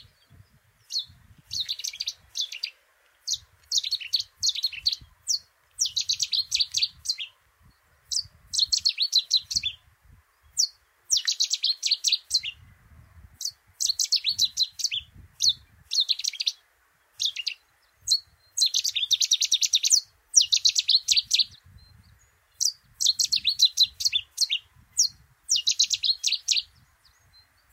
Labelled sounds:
Cetti's Warbler (Cettia cetti)
- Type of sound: song